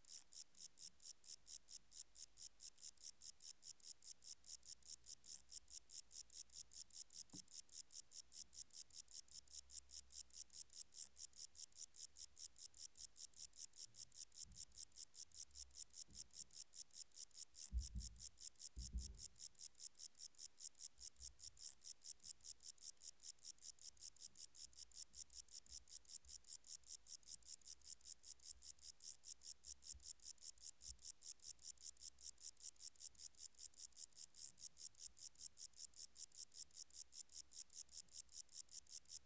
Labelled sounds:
Metrioptera saussuriana
- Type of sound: calling song